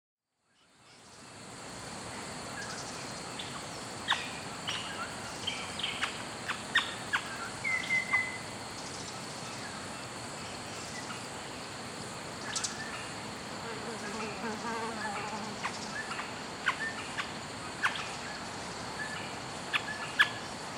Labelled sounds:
Pale-headed Rosella (Platycercus adscitus)
- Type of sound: call, song
- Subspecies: adscitus
- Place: Koombooloomba, Tablelands Regional, Queensland, Australia
- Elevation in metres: 700
- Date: 2020-01-19 08:30